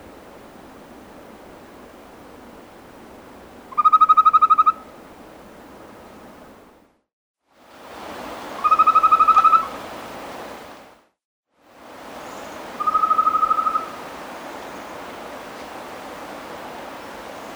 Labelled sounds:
Slender-billed Scimitar Babbler (Pomatorhinus superciliaris)